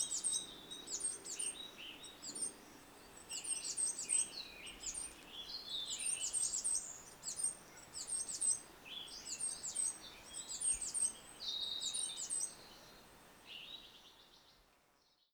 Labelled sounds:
Coal Tit (Periparus ater)